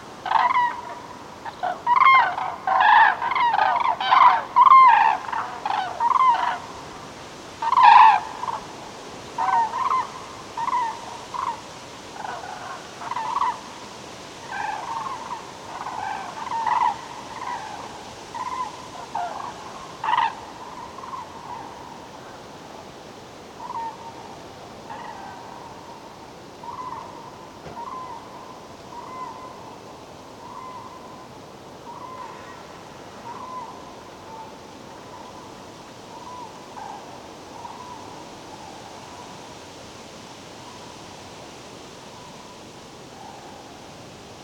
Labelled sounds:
Common Crane (Grus grus)